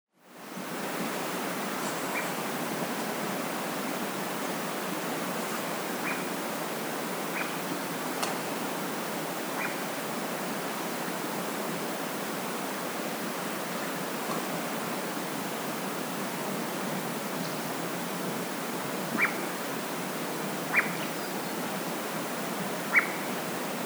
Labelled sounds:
Mexican Whip-poor-will (Antrostomus arizonae)
- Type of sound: call
- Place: Cerro San Felipe, Oaxaca, Mexico
- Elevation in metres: 2900
- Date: 2017-12-28 18:00
- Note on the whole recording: Natural vocalizations at twighlight from one of three birds in pine-dougfir-oak forest. Unseen, but probably about 8-10m up in midstory